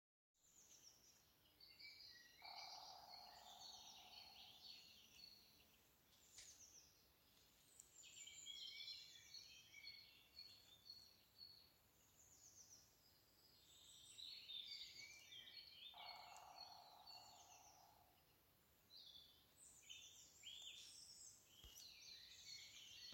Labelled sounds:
Black Woodpecker (Dryocopus martius)
- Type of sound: drumming
- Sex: female
- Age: adult
- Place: Sila National Park, Province of Cosenza, Calabria, Italy
- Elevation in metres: 1600
- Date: 2022-05-13 10:40